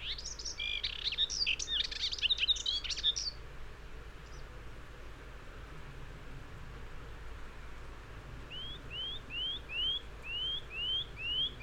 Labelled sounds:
Melodious Warbler (Hippolais polyglotta)
- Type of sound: song